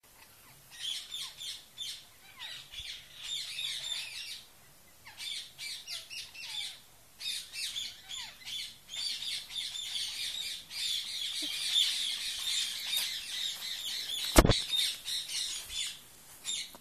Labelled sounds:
Rose-ringed Parakeet (Psittacula krameri)
- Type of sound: call
- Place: Saint-Thonan, Finistère, Bretagne, France
- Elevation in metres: 100
- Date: 2016-10-06 15:00
- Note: Heard from a garden's hedge... made me think about a corvidae, but which one? Thanks for your help!